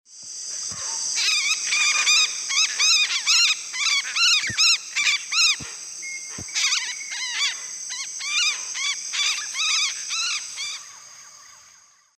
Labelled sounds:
Red-bellied Macaw (Orthopsittaca manilatus)
- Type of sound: flight call
- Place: Sucumbíos: 'La Selva Jungle Lodge', n bank Río Napo, Ecuador
- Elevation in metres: 220